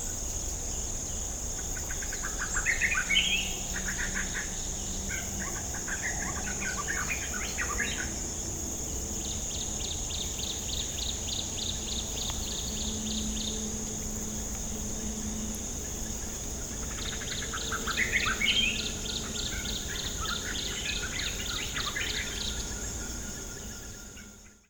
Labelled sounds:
Little Greenbul (Eurillas virens)
- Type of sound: song